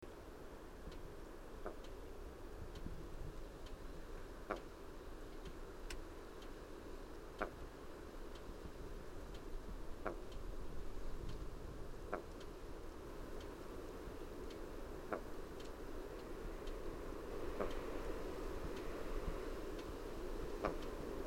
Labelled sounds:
Willow Ptarmigan (Lagopus lagopus)
- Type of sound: call
- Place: Vieremä, Ylä-Savo, Northern Savonia, Finland
- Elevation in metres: 200
- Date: 2003-05-18 01:00